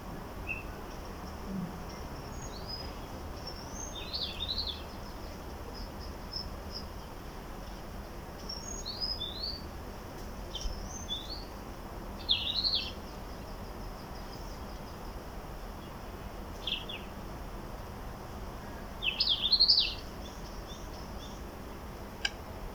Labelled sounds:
Senegal Eremomela (Eremomela pusilla)